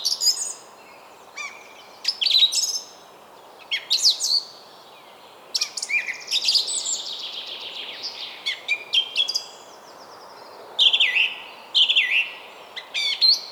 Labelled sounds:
Song Thrush (Turdus philomelos)
- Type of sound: song